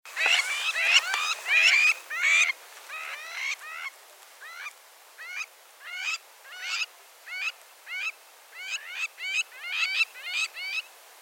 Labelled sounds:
Crowned Lapwing (Vanellus coronatus)
- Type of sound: flight call
- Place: Borena, Oromia, Ethiopia
- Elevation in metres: 1500
- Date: 2015-01-18 07:58
- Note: Flock of three birds taking off and landing nearby